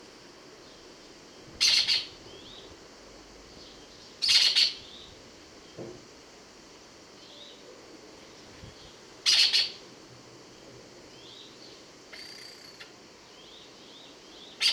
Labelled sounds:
Lesser Kestrel (Falco naumanni)
- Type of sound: alarm call, call, flight call
- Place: Saint-Pons-de-Mauchiens, Hérault, Occitanie, France
- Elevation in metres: 90
- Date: 2017-07-02 09:00